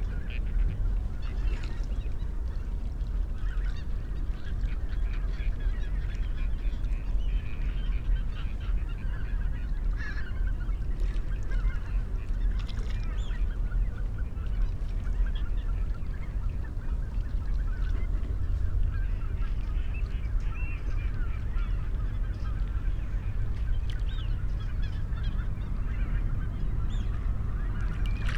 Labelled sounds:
Gadwall (Mareca strepera)
- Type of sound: song
- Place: Uitkerkse polders, West-Vlaanderen, Belgium
- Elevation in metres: 0
- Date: 2023-02-04 10:00